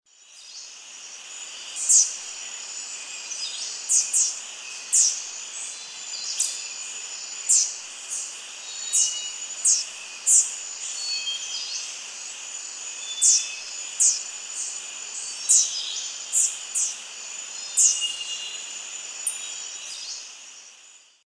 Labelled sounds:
Silver-throated Tanager (Tangara icterocephala)
- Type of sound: call, calls (2 types)
- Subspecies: icterocephala
- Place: El Oro: upper Buenaventura reserve, Ecuador
- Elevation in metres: 900
- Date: 1997-12-10